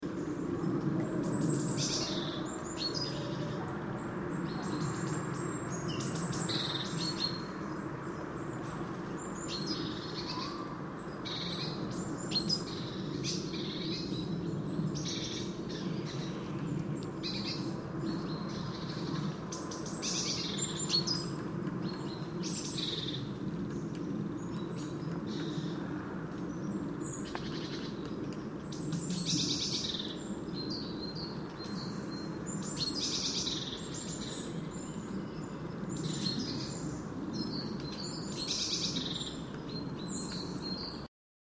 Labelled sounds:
Great Tit (Parus major)
- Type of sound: call
- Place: Creys-Mépieu, Isère, Auvergne-Rhône-Alpes, France
- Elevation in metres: 240
- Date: 2018-10-06 09:00